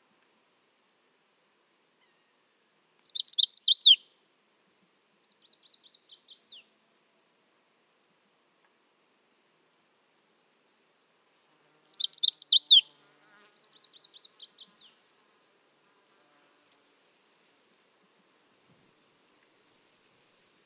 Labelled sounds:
Magnolia Warbler (Setophaga magnolia)
- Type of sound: song